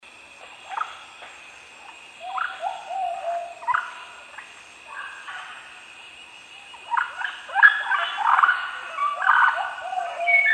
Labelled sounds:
Southern Mealy Amazon (Amazona farinosa)
- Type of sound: call, calls
- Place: Igarapé Chandless-chá, Parque Estadual Chandless, Manuel Urbano, Acre, Brazil
- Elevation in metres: 200
- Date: 2008-02-20 17:25